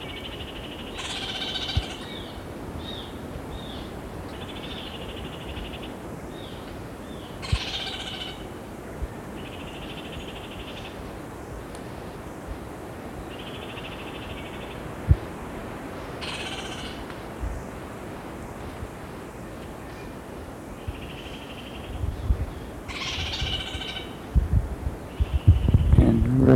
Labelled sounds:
Red-crowned Parakeet (Cyanoramphus novaezelandiae)
- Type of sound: call
- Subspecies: novaezelandiae
- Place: Ulva I., Stewart Island, New Zealand
- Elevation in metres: 10
- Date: 2010-02-16 10:30